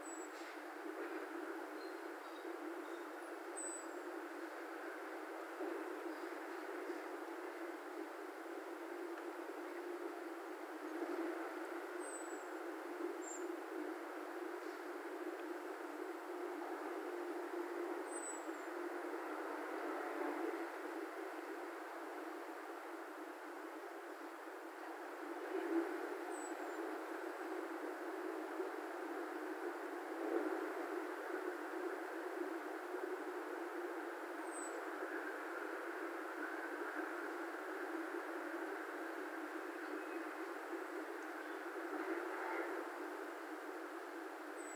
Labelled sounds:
Common Blackbird (Turdus merula)